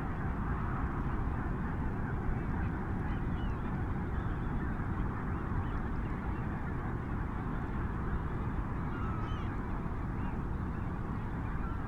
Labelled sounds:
Pink-footed Goose (Anser brachyrhynchus)